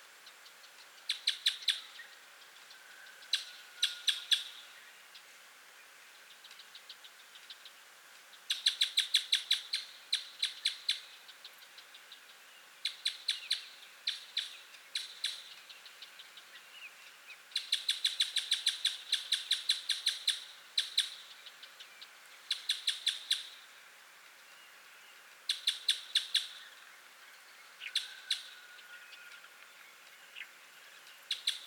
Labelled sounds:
Grey-headed Kingfisher (Halcyon leucocephala)
- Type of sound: call